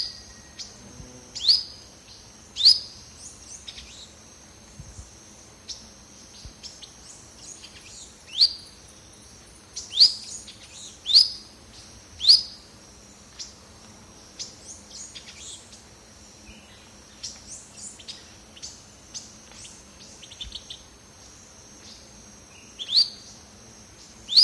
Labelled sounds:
Yellow-olive Flatbill (Tolmomyias sulphurescens)
- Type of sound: song